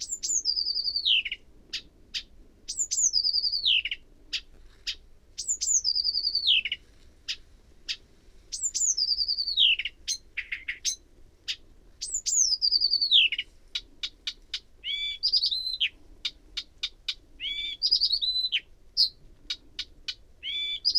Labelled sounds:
Blyth's Reed Warbler (Acrocephalus dumetorum)